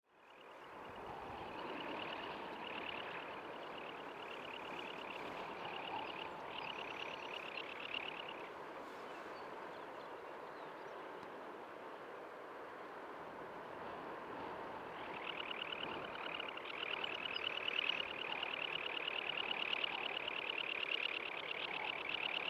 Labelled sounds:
Semipalmated Sandpiper (Calidris pusilla)
- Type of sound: song
- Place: Safety Sound, Nome Census Area, Alaska, United States
- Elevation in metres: 0
- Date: 2017-06-05 14:25